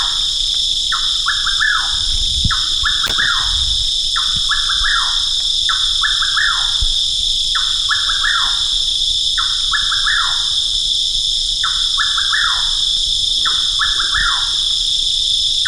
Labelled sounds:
Rufous Nightjar (Antrostomus rufus)
- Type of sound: song